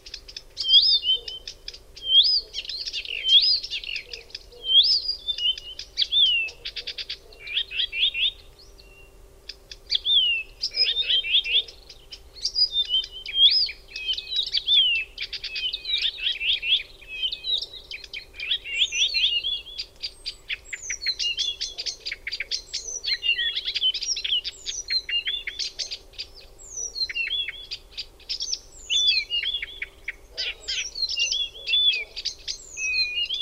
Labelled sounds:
Blyth's Reed Warbler (Acrocephalus dumetorum)